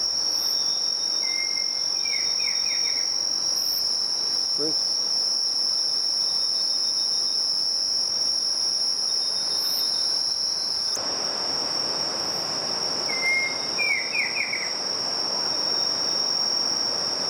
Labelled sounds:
Hook-billed Kingfisher (Melidora macrorrhina)
- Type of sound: song